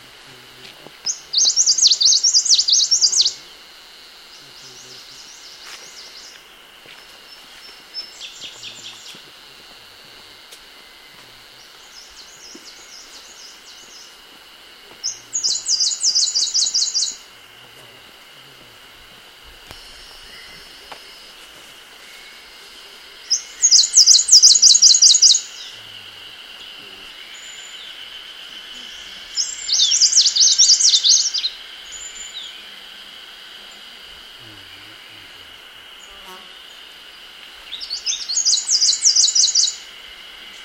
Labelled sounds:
Claudia's Leaf Warbler (Phylloscopus claudiae)
- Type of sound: song
- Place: Foping Nature Reserve, Qinling Mountains, Shaanxi, China
- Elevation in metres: 1600
- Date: 2015-05-27 09:30